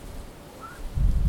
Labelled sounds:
Black-crowned Night Heron (Nycticorax nycticorax)
- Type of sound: nocturnal flight call
- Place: Vescovato, Haute-Corse, Corse, France
- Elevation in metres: 50
- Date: 2020-03-24 00:30